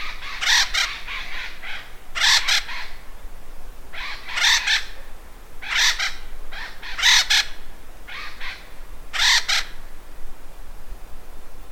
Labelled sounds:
Acorn Woodpecker (Melanerpes formicivorus)
- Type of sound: call